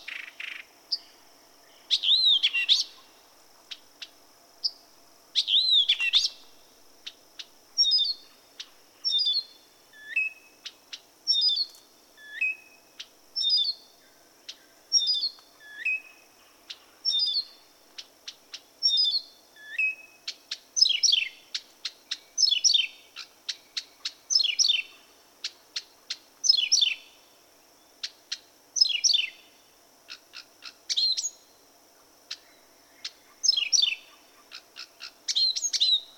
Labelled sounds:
Blyth's Reed Warbler (Acrocephalus dumetorum)